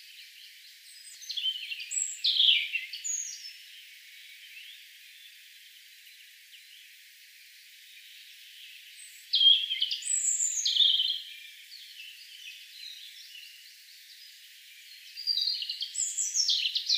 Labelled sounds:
European Robin (Erithacus rubecula)
- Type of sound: song